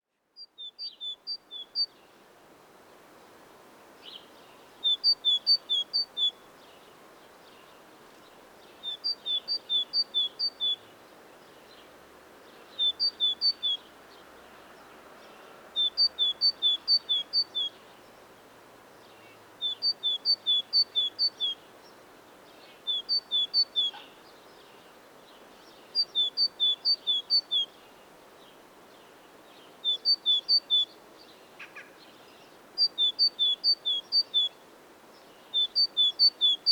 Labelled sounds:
Great Tit (Parus major)
- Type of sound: song
- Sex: male
- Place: Tartu, Tartu City, Tartu maakond, Estonia
- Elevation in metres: 70
- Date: 2023-02-27 09:00